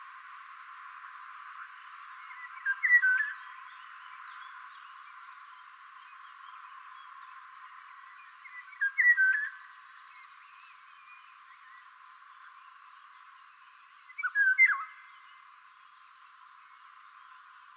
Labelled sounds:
Eurasian Golden Oriole (Oriolus oriolus)
- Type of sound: song
- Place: Russin, Genève, Geneva, Switzerland
- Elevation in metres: 360
- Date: 2014-05-29 11:00